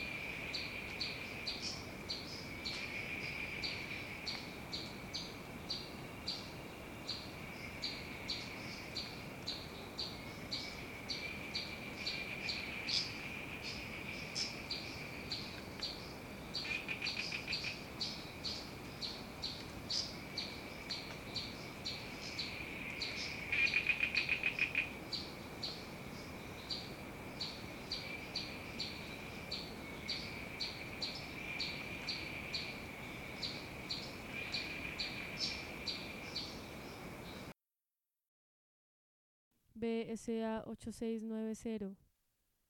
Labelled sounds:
Common Bush Tanager (Chlorospingus flavopectus)